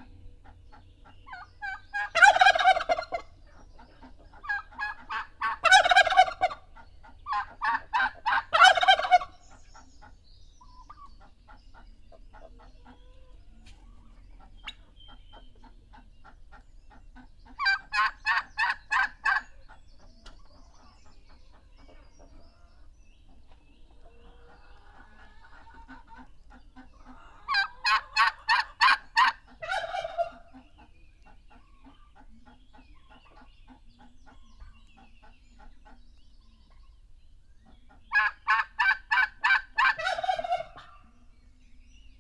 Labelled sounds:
Wild Turkey (Meleagris gallopavo)